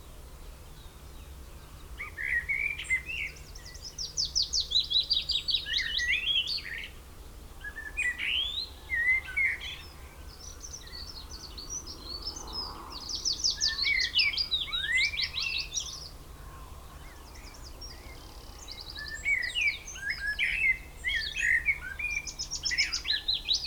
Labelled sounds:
Common Blackbird (Turdus merula)
- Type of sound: song